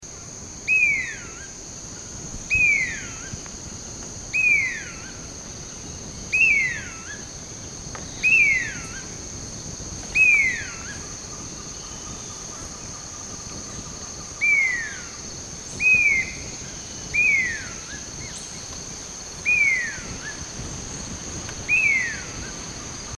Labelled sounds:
Dusky-tailed Flatbill (Ramphotrigon fuscicauda)
- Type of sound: call
- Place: Manu Wildlife Center, Peru
- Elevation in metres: 250